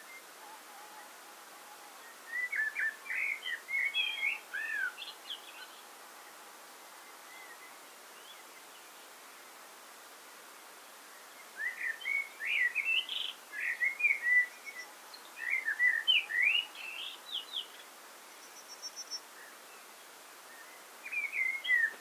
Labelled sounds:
Common Blackbird (Turdus merula)
- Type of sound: song